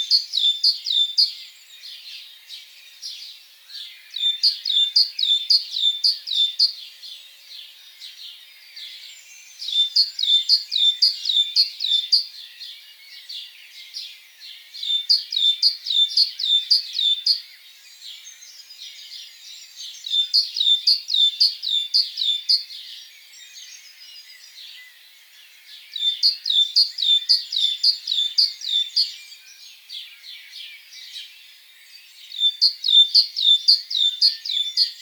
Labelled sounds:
Great Tit (Parus major)
- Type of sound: song